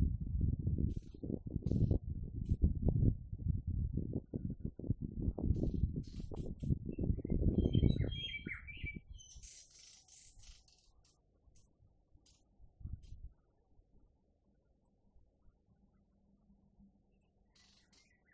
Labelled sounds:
White-browed Robin-Chat (Cossypha heuglini)